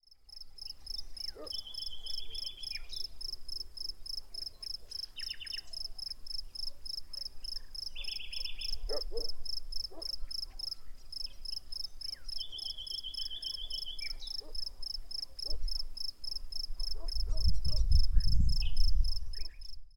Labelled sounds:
Common Nightingale (Luscinia megarhynchos)
- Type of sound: song
- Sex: male
- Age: adult
- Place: Castro Verde, Castro Verde, Beja District, Portugal
- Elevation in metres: 190
- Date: 2022-05-19 21:30